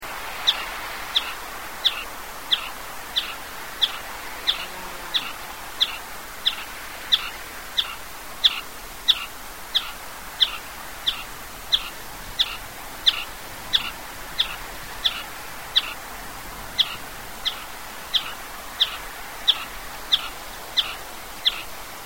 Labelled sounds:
Puna Tapaculo (Scytalopus simonsi)
- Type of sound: song
- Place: Aguirre - Incachaca; first camp (on the pass), Cochabamba, Bolivia
- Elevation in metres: 3850
- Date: 1994-11-22 9:30